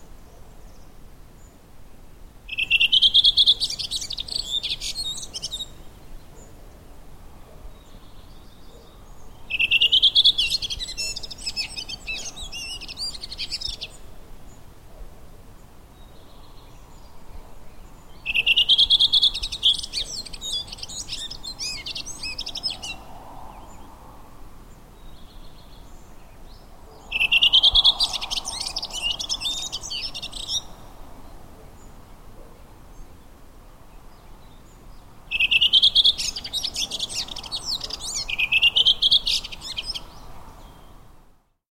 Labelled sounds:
Redwing (Turdus iliacus)
- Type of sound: song